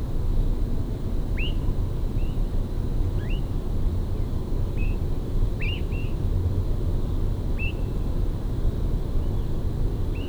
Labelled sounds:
Swainson's Thrush (Catharus ustulatus)
- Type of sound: nocturnal flight call
- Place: Elkins Park, PA, United States
- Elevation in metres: 60
- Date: 2013-09-15 05:07